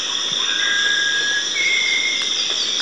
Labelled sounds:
Eastern Bearded Greenbul (Criniger chloronotus)
- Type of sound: song
- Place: Ivindo, Ogooue-Ivindo, Gabon
- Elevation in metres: 550
- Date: 2013-12-07 10:30